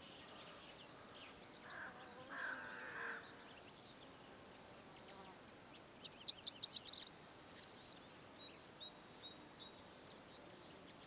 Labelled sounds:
Corn Bunting (Emberiza calandra)
- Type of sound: song